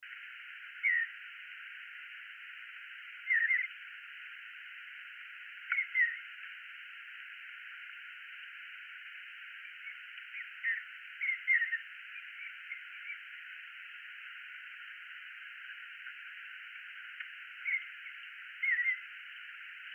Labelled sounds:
Mountain Bluebird (Sialia currucoides)
- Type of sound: call
- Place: Valemout Lumber Yards, British Columbia, Canada
- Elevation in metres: 800
- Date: 2014-06-08 19:00